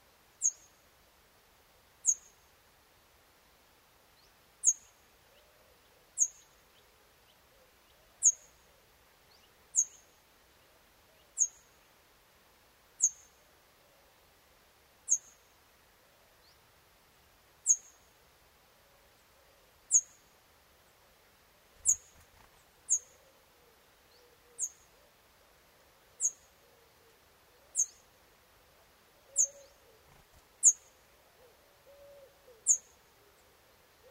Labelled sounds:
Cirl Bunting (Emberiza cirlus)